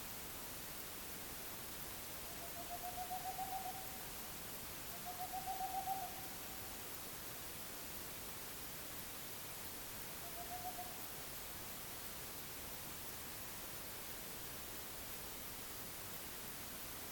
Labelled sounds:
Boreal Owl (Aegolius funereus)
- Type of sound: song